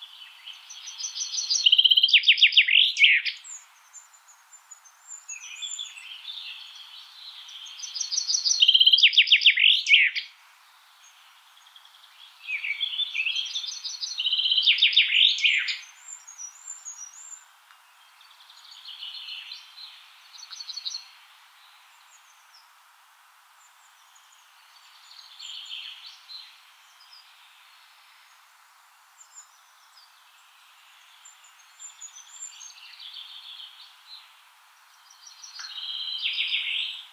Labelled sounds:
Common Chaffinch (Fringilla coelebs)
- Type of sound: song